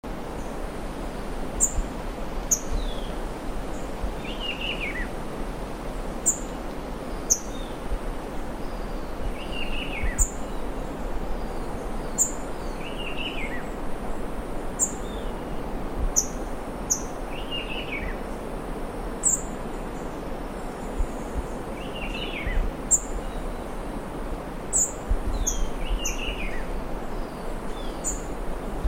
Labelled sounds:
Vermilion Tanager (Calochaetes coccineus)
- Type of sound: call
- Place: Caserio Nuevo Mundo, S. Cord. del Condor, Cajamarca, Peru
- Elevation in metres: 1500
- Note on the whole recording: calls: score for whole recording